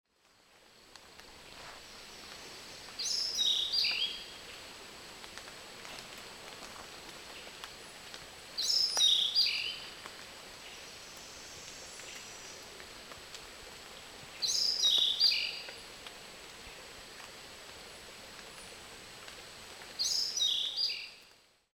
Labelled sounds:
Black-headed Nightingale-Thrush (Catharus mexicanus)
- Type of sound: song
- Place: Montaña La Estrechura o Crudeza, Guata, Olancho, Honduras
- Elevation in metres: 1400
- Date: 2013-05-03 07:00